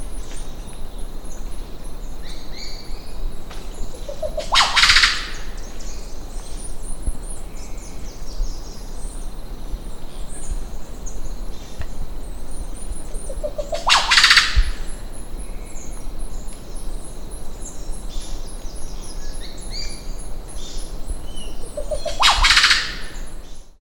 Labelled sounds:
Dusky-green Oropendola (Psarocolius atrovirens)
- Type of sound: song